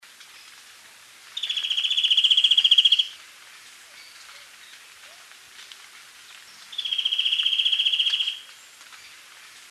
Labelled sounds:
Trilling Gnatwren (Ramphocaenus melanurus)
- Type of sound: song
- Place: Serra do Ouro, Estação Ecológica de Murici, Murici, Alagoas, Brazil
- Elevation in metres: 220
- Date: 2002-10-09 7:50
- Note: DCB 426-18